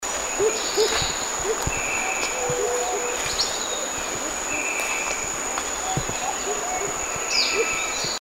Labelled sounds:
Lesson's Motmot (Momotus lessonii)
- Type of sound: song
- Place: Bosque del Rio Tigre Lodge, Osa Peninsula, Costa Rica
- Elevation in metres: 130
- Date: 2014-01-22 07:30